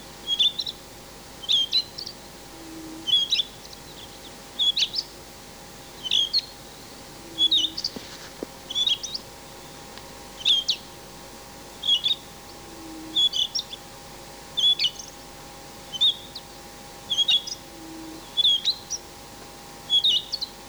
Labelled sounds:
Glossy-black Thrush (Turdus serranus)
- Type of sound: song